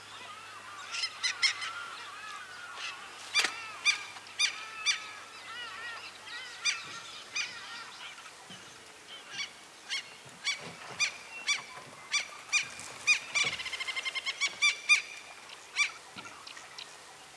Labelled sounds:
Giant Kingfisher (Megaceryle maxima)
- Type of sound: call
- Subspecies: maxima
- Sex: male
- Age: adult
- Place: Crescent Island, Lake Naivasha, Nakuru County, Kenya
- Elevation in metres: 1900
- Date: 2023-09-05 08:41
- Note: On dead tree trunk in flooded acacia woodland about 15 feet above the water. Recording amplified, extraneous boat noise removed without altering timing and high pass filter applied using Audacity